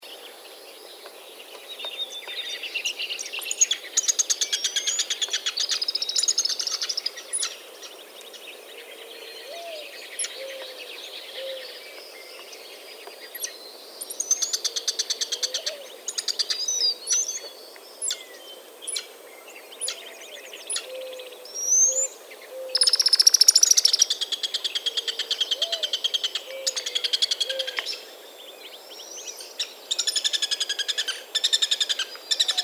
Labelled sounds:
Lewis's Woodpecker (Melanerpes lewis)
- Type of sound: call
- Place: Deer Creek Hills Preserve, Sacramento County, California, United States
- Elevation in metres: 110
- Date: 2023-03-17 08:58
- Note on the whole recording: includes both chitters and pseep calls during aggressive interactions among 3 LEWOs